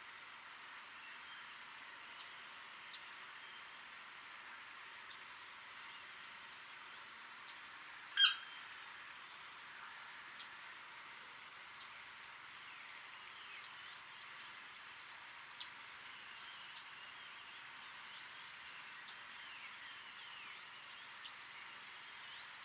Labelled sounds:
Sora (Porzana carolina)
- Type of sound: call